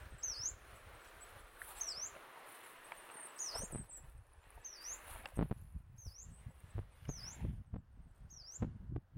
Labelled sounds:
Yellow-browed Warbler (Phylloscopus inornatus)
- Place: Hel, Powiat pucki, Pomorskie, Poland
- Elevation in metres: 0
- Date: 2020-09-30 10:00